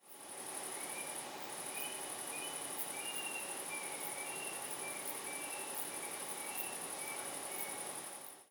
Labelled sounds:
Eurasian Stone-curlew (Burhinus oedicnemus)
- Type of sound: nocturnal flight call
- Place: Ballan-Miré, Indre-et-Loire, Centre, France
- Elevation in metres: 90
- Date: 2020-08-11 02:20